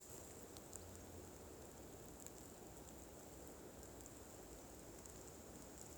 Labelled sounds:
European Goldfinch (Carduelis carduelis)
- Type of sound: call, flight call
- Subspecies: carduelis
- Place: Katowice Voivodeship (near Katowice), Katowice, Województwo Śląskie, Poland
- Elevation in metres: 260
- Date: 2023-11-28 14:37
- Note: Flock. Habitat: mixed forest, about 0°C, snow falling